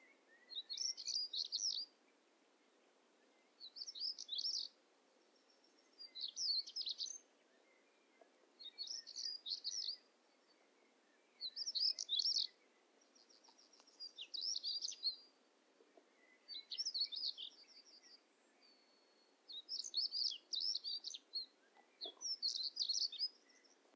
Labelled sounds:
European Stonechat (Saxicola rubicola)
- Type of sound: song
- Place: Oder-Spree (near Rietz-Neuendorf), Brandenburg, Germany
- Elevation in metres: 70
- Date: 2020-04-18 05:15